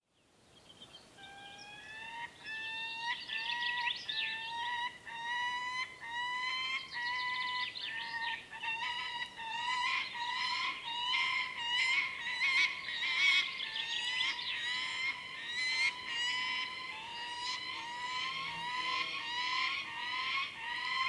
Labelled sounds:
Peregrine Falcon (Falco peregrinus)
- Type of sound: call
- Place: Lycksele Municipality, Västerbottens län, Sweden
- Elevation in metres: 220
- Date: 2020-06-19 08:00